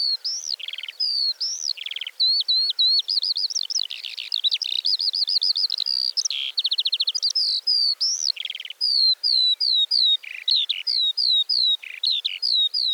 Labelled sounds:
Eurasian Skylark (Alauda arvensis)
- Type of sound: song